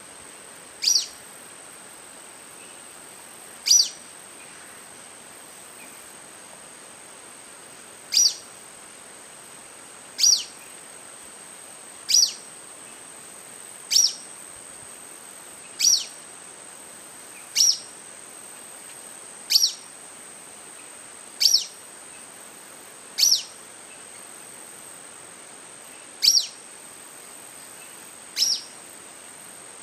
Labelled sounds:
Social Flycatcher (Myiozetetes similis)
- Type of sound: call
- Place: Belo Vale, Minas Gerais, Brazil
- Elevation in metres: 800
- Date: 2013-04-24 08:00